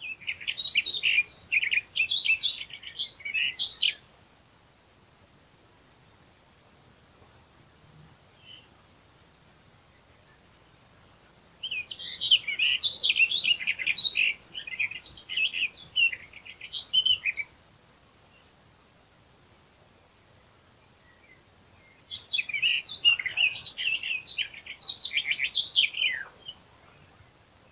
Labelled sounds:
Barred Warbler (Curruca nisoria)
- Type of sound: song